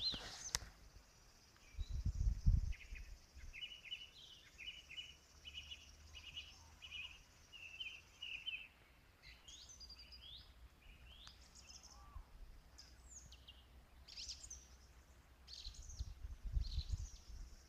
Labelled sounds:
Song Thrush (Turdus philomelos)
- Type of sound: song